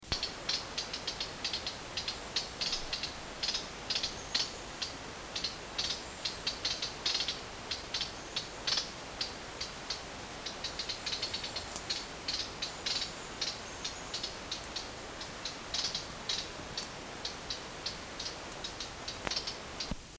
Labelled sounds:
Malagasy Brush Warbler (Nesillas typica)
- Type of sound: call
- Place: Ranomafana National Park, Madagascar
- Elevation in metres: 950
- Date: 1993-10-19
- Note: Previously published on AVoCet as AV10318. Certainty: 100%. ID determined by: not specifically indicated; recordist normally sees birds recorded and indicates if any question; matches other AV cuts. GPS: Google Earth. Habitat: dense undergrowth in slightly open part of degraded primary forest